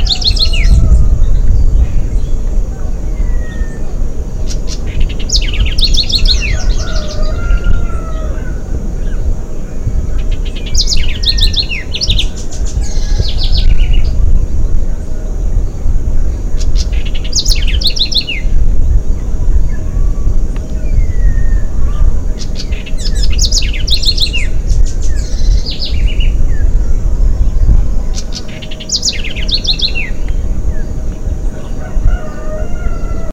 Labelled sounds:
House Wren (Troglodytes aedon)
- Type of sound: song